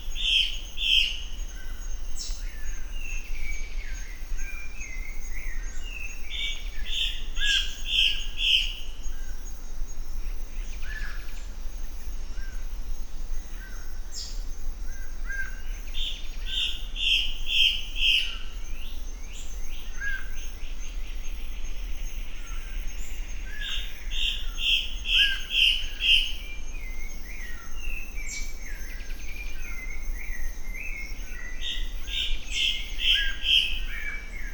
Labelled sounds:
Black-billed Scythebill (Campylorhamphus falcularius)